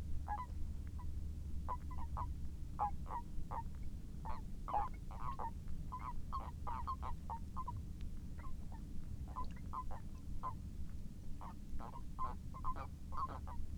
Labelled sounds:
Common Toad (Bufo bufo)
- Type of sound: advertisement call